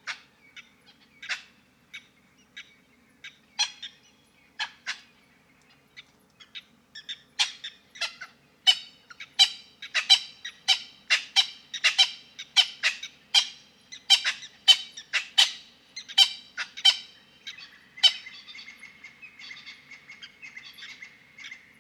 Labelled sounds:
Natal Spurfowl (Pternistis natalensis)
- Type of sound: call